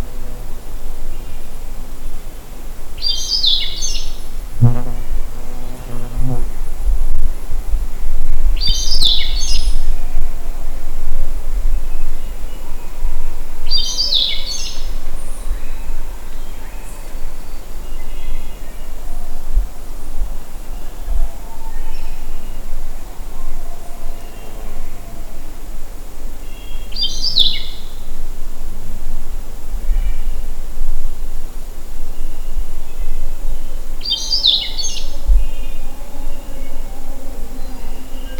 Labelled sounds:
Slate-colored Solitaire (Myadestes unicolor)
- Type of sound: song
- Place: Laguna de Montebello, La Trinitaria, Chiapas, Mexico
- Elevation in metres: 1500
- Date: 2007-06-15 09:00